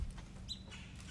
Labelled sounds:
Hammond's Flycatcher (Empidonax hammondii)
- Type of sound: call
- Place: Corkscrew Swamp Sanctuary, Collier County, Florida, United States
- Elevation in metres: 10
- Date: 2020-01-11 09:30
- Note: Pip call